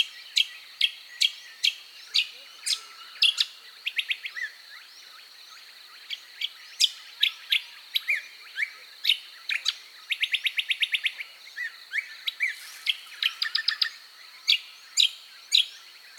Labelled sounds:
Indonesian Honeyeater (Lichmera limbata)
- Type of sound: song